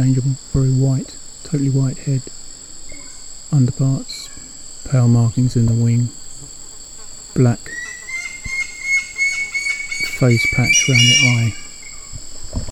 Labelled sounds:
Changeable Hawk-Eagle (Nisaetus cirrhatus)
- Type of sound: call